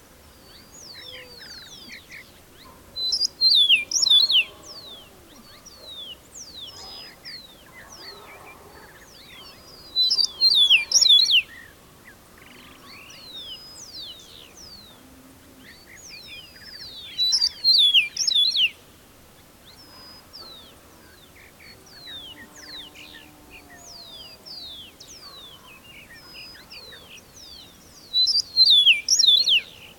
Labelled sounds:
Eastern Meadowlark (Sturnella magna)
- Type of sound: song